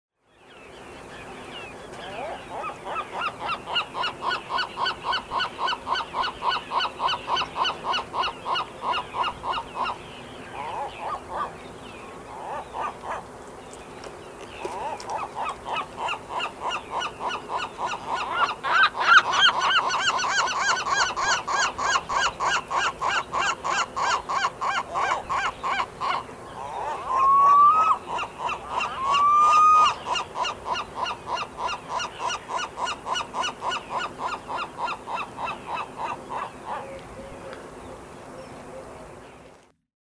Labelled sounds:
Western Gull (Larus occidentalis)
- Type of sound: call
- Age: adult
- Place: J Street Marina, Chula Vista, San Diego Co, California, United States
- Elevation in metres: 0
- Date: 2020-05-26 06:33
- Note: two separate adults on bay shore